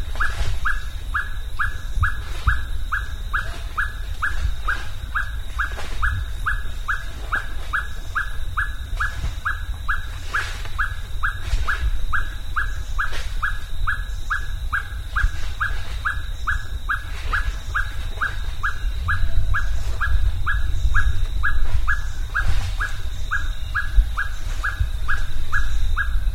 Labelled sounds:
Blackish Tapaculo (Scytalopus latrans)
- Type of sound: song